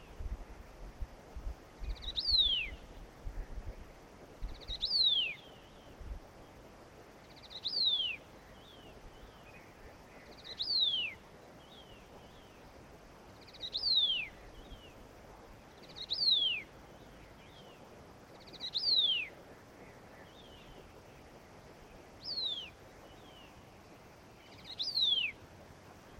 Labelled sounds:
Streaked Laughingthrush (Trochalopteron lineatum)